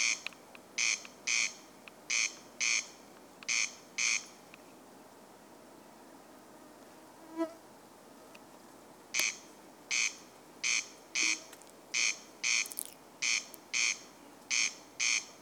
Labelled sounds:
Corn Crake (Crex crex)
- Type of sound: song